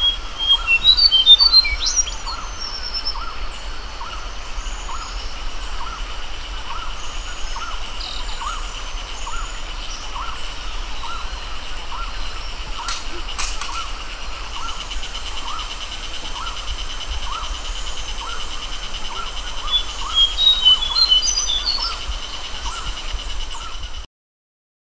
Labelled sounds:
Lesser Shortwing (Brachypteryx leucophris)